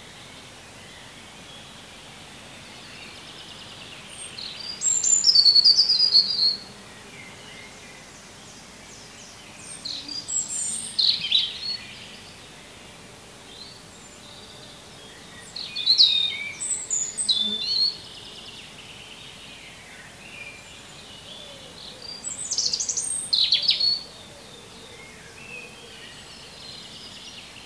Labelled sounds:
European Robin (Erithacus rubecula)
- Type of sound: song